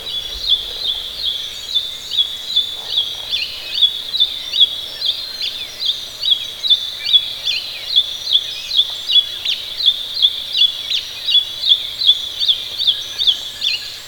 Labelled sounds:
Mountain Thrush (Turdus plebejus)
- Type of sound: song
- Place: Bajo Gloria, Genesis II Natural Area, Costa Rica
- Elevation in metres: 2300
- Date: 1992-03-23